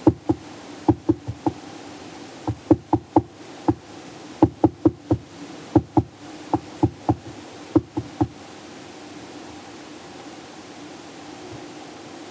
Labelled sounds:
Black Woodpecker (Dryocopus martius)
- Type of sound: drumming